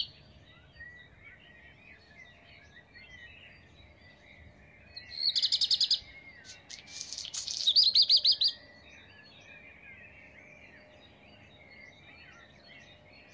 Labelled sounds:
Black Redstart (Phoenicurus ochruros)
- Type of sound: song